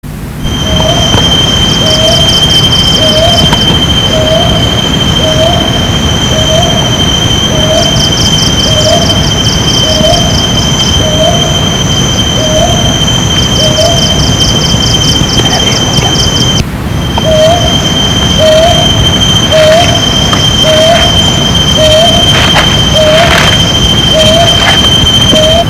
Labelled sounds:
Hume's Hawk-Owl (Ninox obscura)
- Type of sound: call
- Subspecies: obscura
- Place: Chiriya Tappu, South Andaman, India
- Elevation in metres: 50
- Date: 2009-01-24
- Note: Split as Hume's Hawk Owl by some aothors